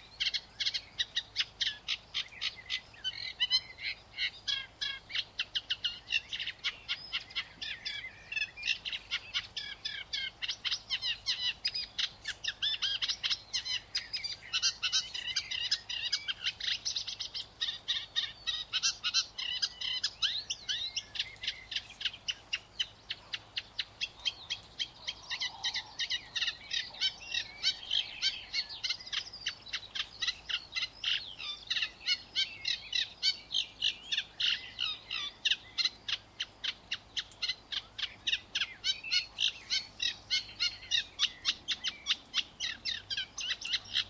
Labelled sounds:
Eurasian Reed Warbler (Acrocephalus scirpaceus)
- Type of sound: song